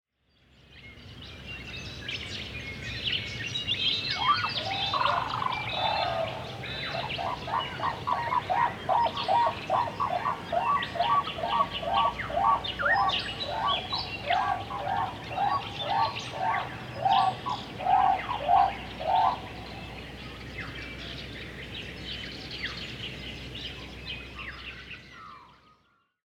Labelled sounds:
Brolga (Antigone rubicunda)
- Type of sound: song
- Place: Murrawombie, Bogan Shire Council, New South Wales, Australia
- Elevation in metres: 160
- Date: 2020-09-01 07:30